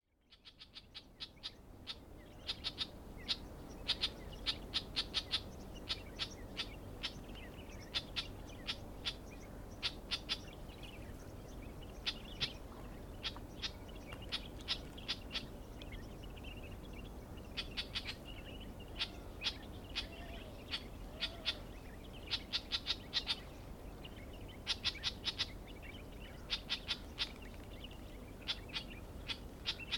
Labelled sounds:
Clamorous Reed Warbler (Acrocephalus stentoreus)
- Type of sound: call
- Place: Lulu Island, Abu Dhabi, United Arab Emirates
- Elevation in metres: 0
- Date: 2021-10-08 08:00
- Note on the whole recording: Same bird as featured at XC684417, but here calling rather less manically